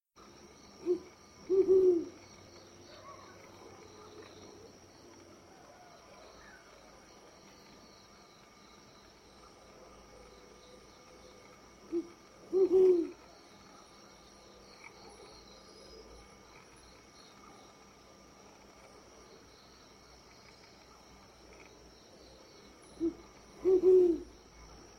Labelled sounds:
Brown Wood Owl (Strix leptogrammica)
- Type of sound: call
- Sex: male
- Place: Manipal, India
- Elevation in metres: 100
- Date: 2015-01-07 23:30